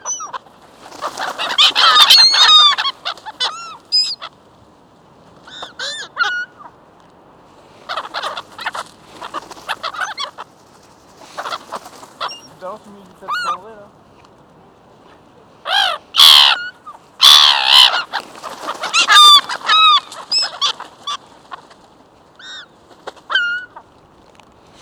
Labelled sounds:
Common Gull (Larus canus)